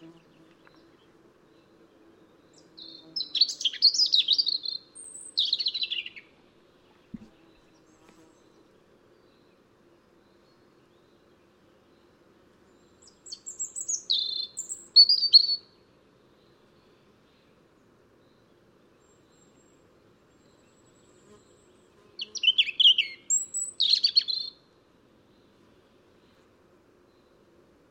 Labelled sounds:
European Robin (Erithacus rubecula)
- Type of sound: song